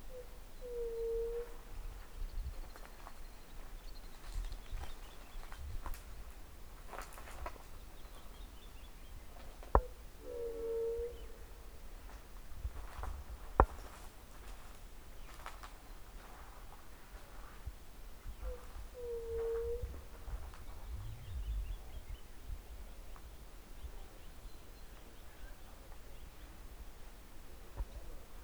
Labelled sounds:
White-tipped Dove (Leptotila verreauxi)
- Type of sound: song